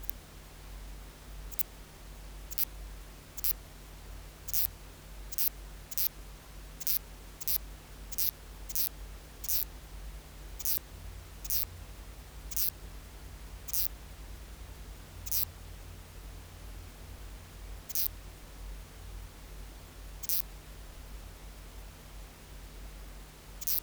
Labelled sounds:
Sporades Bush-cricket (Sporadiana sporadarum)
- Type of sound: calling song
- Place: Thraki, (N. Evros) Evros delta, ca. 3 km S of Anthia; In dense 20 cm high grass, Greece
- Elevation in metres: 5
- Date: 2014-07-21